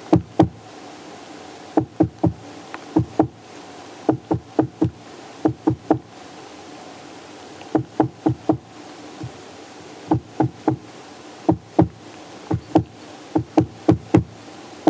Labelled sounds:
Black Woodpecker (Dryocopus martius)
- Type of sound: drumming